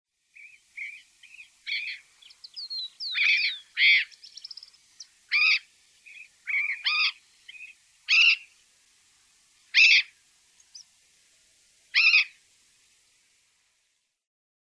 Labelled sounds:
Burrowing Parrot (Cyanoliseus patagonus)
- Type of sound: call
- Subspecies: patagonus
- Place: Alrededores de Puerto Madryn, Chubut, Argentina
- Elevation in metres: 12
- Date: 2003-11-29